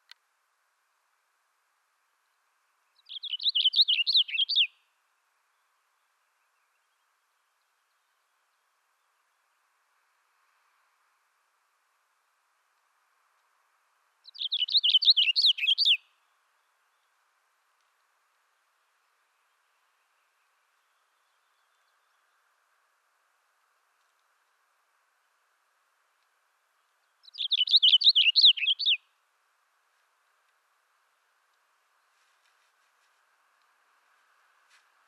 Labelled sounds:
Cassin's Finch (Haemorhous cassinii)
- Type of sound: song